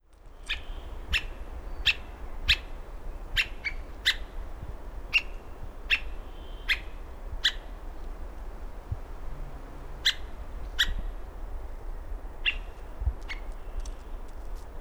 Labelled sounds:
Eurasian Three-toed Woodpecker (Picoides tridactylus)
- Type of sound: alarm call
- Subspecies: tridactylus
- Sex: female, male
- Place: Sodankylä, Northern Lapland, Lapland, Finland
- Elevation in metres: 340
- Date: 2017-06-27 16:00
- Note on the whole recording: The male and female encountered close the nest hole. Old coniferous forest. In the nest juveniles were begging. Light noise filtering used for preventing wind noise